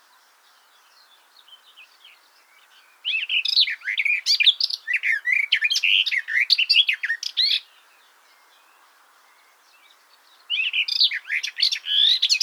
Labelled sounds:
Garden Warbler (Sylvia borin)
- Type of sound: song